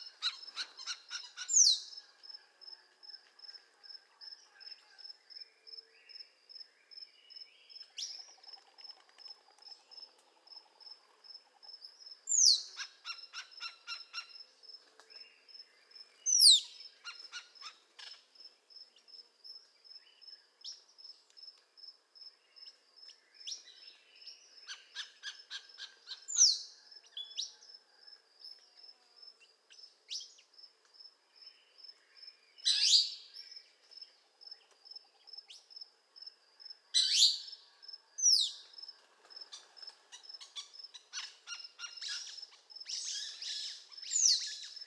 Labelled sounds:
Rose-throated Becard (Pachyramphus aglaiae)
- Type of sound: call